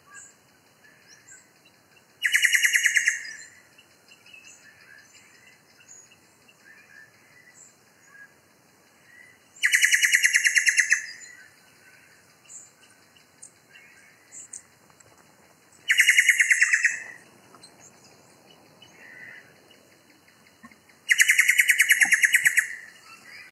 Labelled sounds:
Giant Antshrike (Batara cinerea)
- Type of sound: alarm call